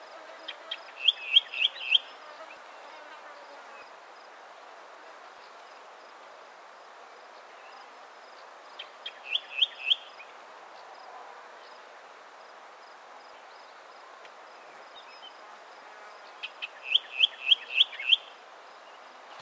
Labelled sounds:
African Yellow Warbler (Iduna natalensis)
- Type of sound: call
- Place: Barkly East, Drakensberg District, Eastern Cape, South Africa
- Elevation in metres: 1900
- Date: 2016-10-23 17:30
- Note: Warbler seen calling from tall grass and low shrubs along a water course in a very mountainous area